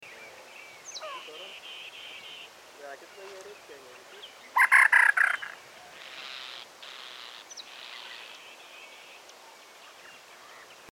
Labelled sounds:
Black-throated Barbet (Tricholaema melanocephala)
- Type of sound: call
- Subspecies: stigmatothorax
- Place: Baringo Cliffs, Lake Baringo, Kenya
- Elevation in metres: 1000
- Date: 2018-11-20 08:27